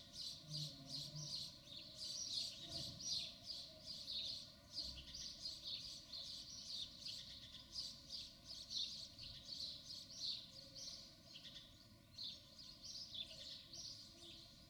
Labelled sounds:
House Sparrow (Passer domesticus)